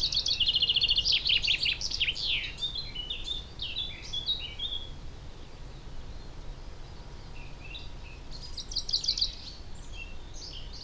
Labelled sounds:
Common Chaffinch (Fringilla coelebs)
- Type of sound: song